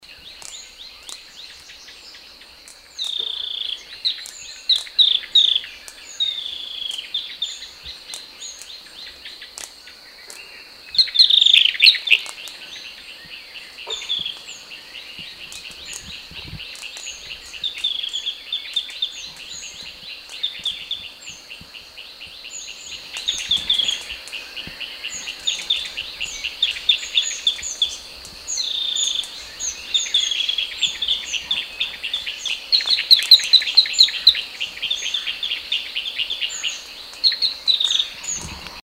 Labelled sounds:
Grey Apalis (Apalis cinerea)
- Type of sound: call, song
- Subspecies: cinerea
- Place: Mount Oku, Bamenda Highlands, Cameroon
- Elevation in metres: 2300
- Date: 2012-04-05
- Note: several birds chasing each other and bill snapping and wing clapping through some understory vines and branches